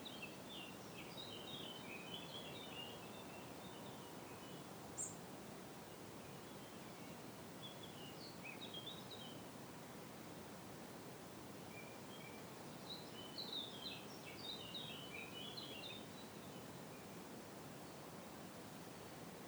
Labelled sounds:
Spotted Flycatcher (Muscicapa striata)